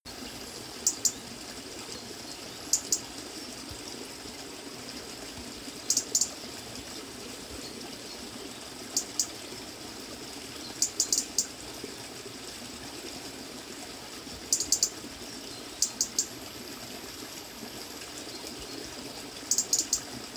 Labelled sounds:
European Robin (Erithacus rubecula)
- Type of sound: call
- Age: adult
- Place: Ronda (Puente de la Ventilla), Málaga, Andalucía, Spain
- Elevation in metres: 750
- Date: 2019-09-29 17:00